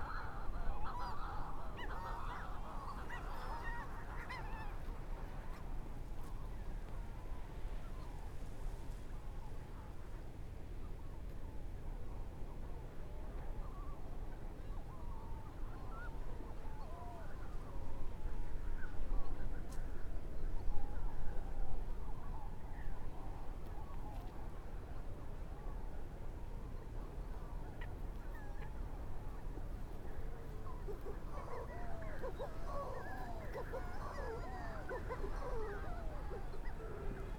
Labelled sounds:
Manx Shearwater (Puffinus puffinus)
- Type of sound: call